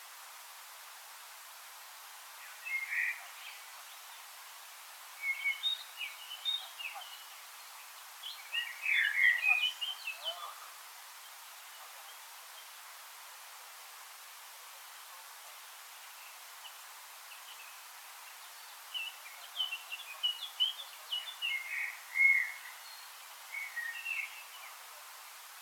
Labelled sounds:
Eurasian Blackcap (Sylvia atricapilla)
- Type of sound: song